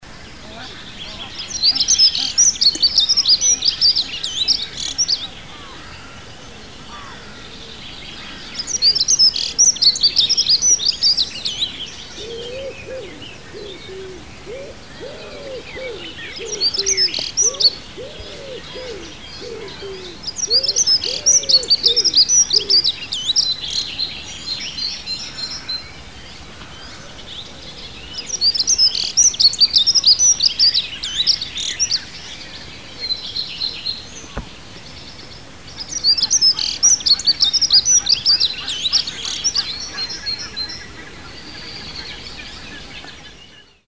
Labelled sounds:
Dunnock (Prunella modularis)
- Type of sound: song
- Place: Hallands Väderö, Sweden
- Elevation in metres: 13
- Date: 2019-05-20 07:27